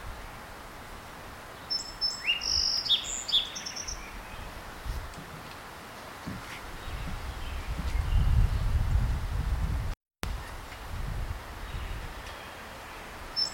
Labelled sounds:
Song Sparrow (Melospiza melodia)
- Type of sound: song
- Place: Rahway, Union County, New Jersey, United States
- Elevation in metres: 10
- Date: 2020-04-27 08:00